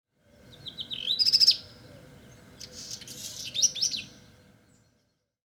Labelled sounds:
Black Redstart (Phoenicurus ochruros)
- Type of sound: song
- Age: adult
- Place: Cordes-sur-Ciel, Tarn, Occitanie, France
- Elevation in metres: 280
- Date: 2022-10-08 08:00
- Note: High-pass filtered. r4r + stereo clippy em272